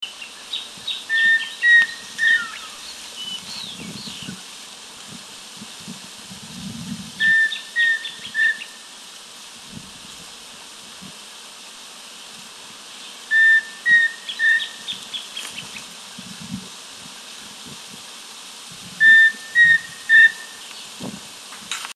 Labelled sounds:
Pheasant Cuckoo (Dromococcyx phasianellus)
- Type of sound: song
- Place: Reserva de Biosfera Laguna Oca, Formosa, Argentina
- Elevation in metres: 50
- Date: 2015-10-12 10:30